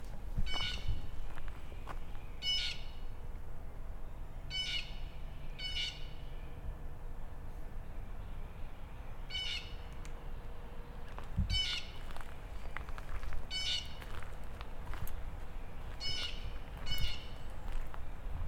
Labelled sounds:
Blue Jay (Cyanocitta cristata)
- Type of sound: call
- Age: adult
- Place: Miami (near North Bend), Hamilton County, Ohio, United States
- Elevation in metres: 160
- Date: 2020-04-05 09:00
- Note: Bird was flying over as call was being made